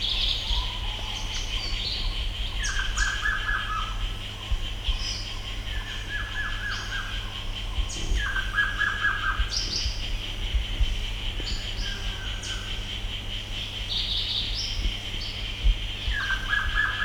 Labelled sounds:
Collared Trogon (Trogon collaris)
- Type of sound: song
- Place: Bilsa Research Station, Ecuador
- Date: 2002-09-08 09:30
- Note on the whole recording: Response to playback. Bird approached on playback. two males singing after playback. Habitat: Evergreen foothill forest. Ref: EC05A164